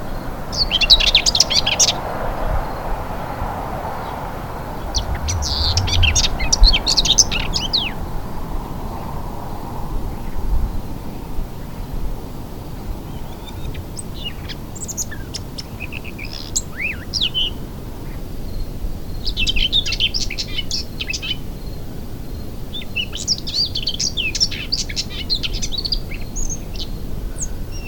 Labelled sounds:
Common Whitethroat (Curruca communis)
- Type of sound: song